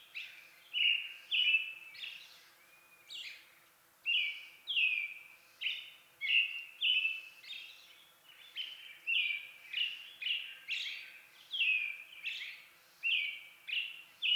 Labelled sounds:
American Robin (Turdus migratorius)